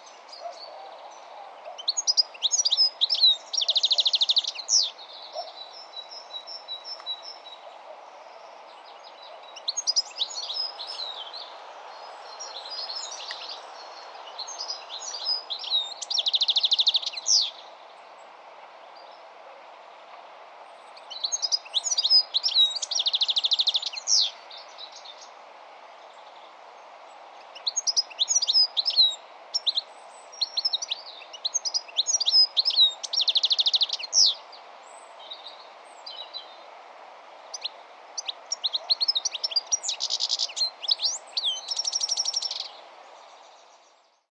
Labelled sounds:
European Goldfinch (Carduelis carduelis)
- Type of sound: song